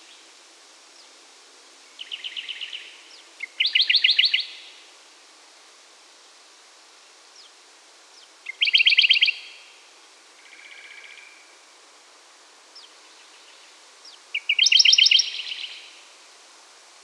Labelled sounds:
Radde's Warbler (Phylloscopus schwarzi)
- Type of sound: song